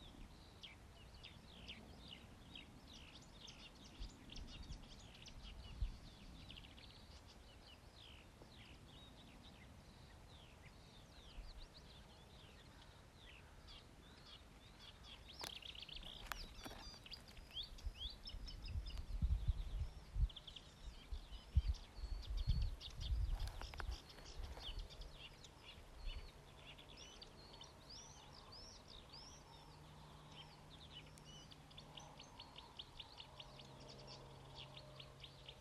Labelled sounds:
Marsh Warbler (Acrocephalus palustris)
- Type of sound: song